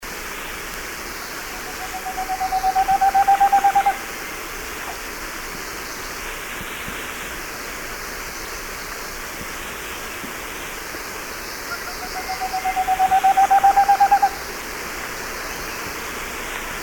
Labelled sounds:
Moustached Antpitta (Grallaria alleni)
- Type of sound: song
- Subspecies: andaquiensis
- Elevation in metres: 2150
- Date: 1994-01-08